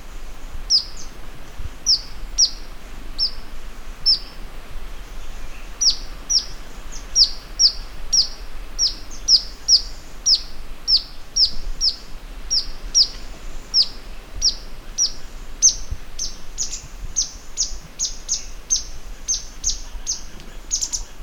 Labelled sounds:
Grey-headed Canary-flycatcher (Culicicapa ceylonensis)
- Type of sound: call